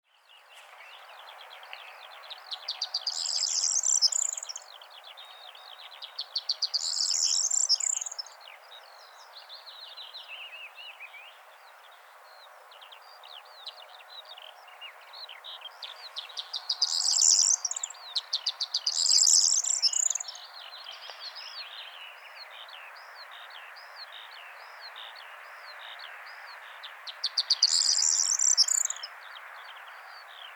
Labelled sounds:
Corn Bunting (Emberiza calandra)
- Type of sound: song
- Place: Gmina Iłowo-Osada (near Iłowo-Osada), działdowski, warmińsko-mazurskie, Poland
- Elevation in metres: 160
- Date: 2015-04-22 12:00